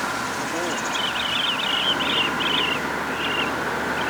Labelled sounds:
White-throated Bee-eater (Merops albicollis)
- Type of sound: call, flight call
- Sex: male
- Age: adult
- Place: Gem West (near Imbo), Rangwe, Homa Bay County, Kenya
- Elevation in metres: 1300
- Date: 2023-05-31 07:30